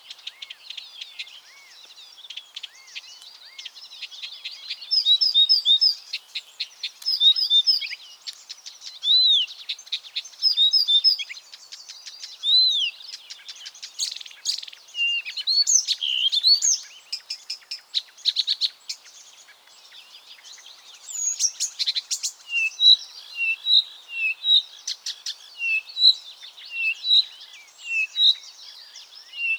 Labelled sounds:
Blyth's Reed Warbler (Acrocephalus dumetorum)
- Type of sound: song